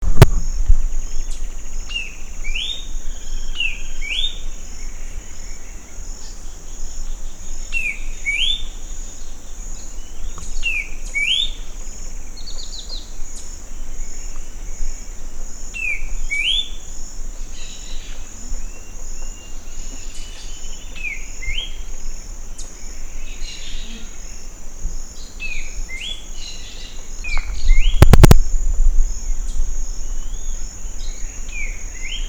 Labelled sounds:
Varzea Schiffornis (Schiffornis major)
- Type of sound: song
- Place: Ramal Seringal Cachoeira, Xapuri, Acre, Brazil
- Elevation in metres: 260
- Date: 2013-06-28 07:00